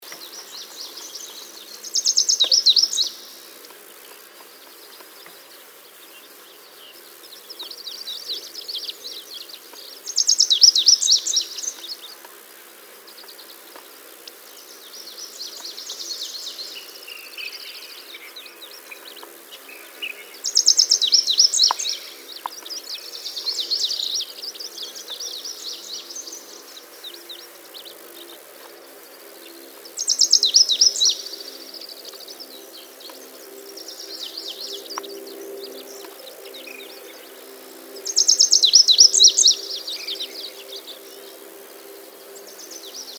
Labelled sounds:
Lazuli Bunting (Passerina amoena)
- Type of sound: song
- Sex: male
- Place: Blue Ridge Rd, Solano County, California, United States
- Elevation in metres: 750
- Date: 2023-05-09 10:21
- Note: Each Laz Bunting recordings in this Mix Canyon-Blue Ridge set on 5-9-23 is a different individual